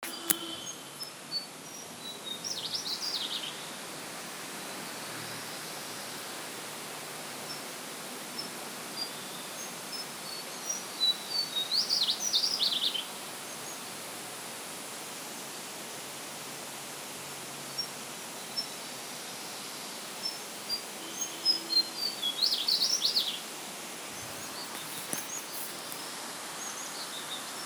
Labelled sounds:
Slaty-bellied Tesia (Tesia olivea)
- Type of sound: song
- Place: Bomdilla-Bhalukpong Road, India
- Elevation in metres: 2400
- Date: 2018-05-08 11:30